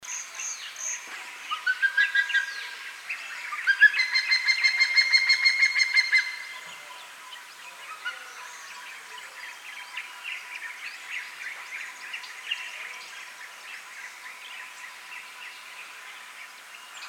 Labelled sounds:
Crowned Eagle (Stephanoaetus coronatus)
- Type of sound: call
- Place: Rondo Retreat garden and nearby trail system, Kakamega Forest, Kakamega County, Kenya
- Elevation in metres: 1600
- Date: 2018-11-22 12:31